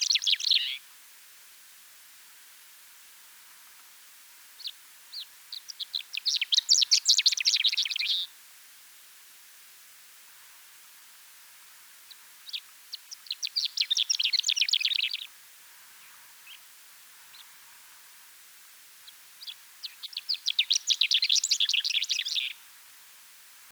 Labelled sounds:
Fawn-colored Lark (Calendulauda africanoides)
- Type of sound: song